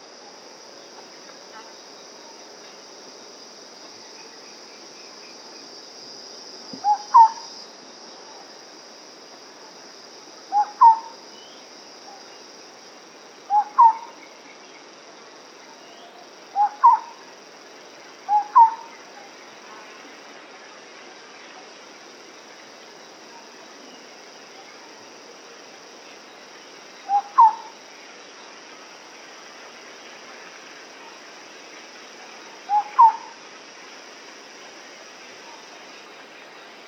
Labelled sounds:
Lineated Barbet (Psilopogon lineatus)
- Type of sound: song